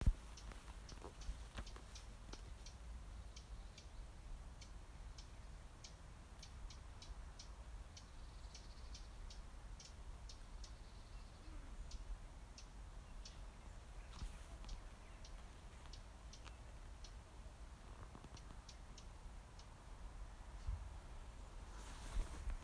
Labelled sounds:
Dusky Warbler (Phylloscopus fuscatus)
- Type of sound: call
- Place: Klagshamn Kalkbrottssjön, Malmö Municipality, Skåne län, Sweden
- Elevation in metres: 0
- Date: 2020-11-01 11:50